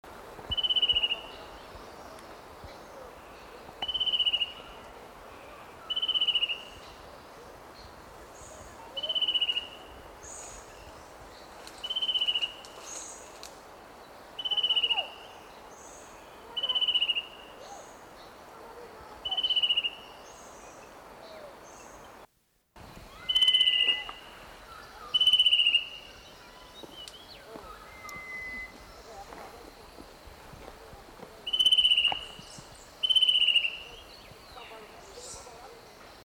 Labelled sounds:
Chestnut-breasted Cuckoo (Cacomantis castaneiventris)
- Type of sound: song, trill song
- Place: "Ambua Lodge" area, Southern Highlands Province, Papua New Guinea
- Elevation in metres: 1840
- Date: 1996-08-12